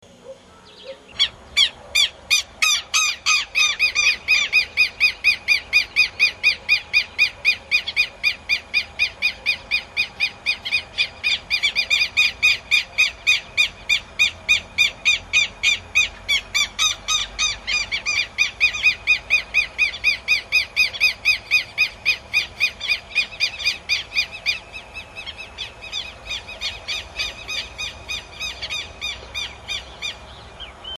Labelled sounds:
Southern Lapwing (Vanellus chilensis)
- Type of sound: call
- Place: Minas, Uruguay
- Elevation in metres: 00
- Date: 2006-10-19 8:10